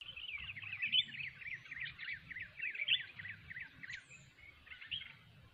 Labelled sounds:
Brown-crowned Tchagra (Tchagra australis)
- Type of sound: flight song, song, territorial flight song
- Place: Loitokitok forest near the outward bound school, Kenya
- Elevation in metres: 1800
- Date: 2021-03-07 8:13